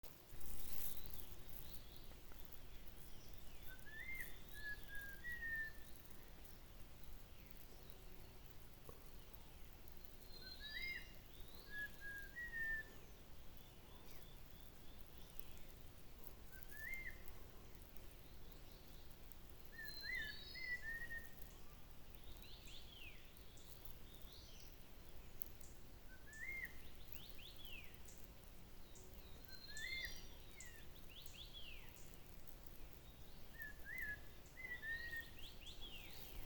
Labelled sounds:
Rusty Laughingthrush (Pterorhinus poecilorhynchus)
- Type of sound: song
- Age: adult
- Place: Taiwan, Taichung City
- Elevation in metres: 2000
- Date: 2021-04-23 06:49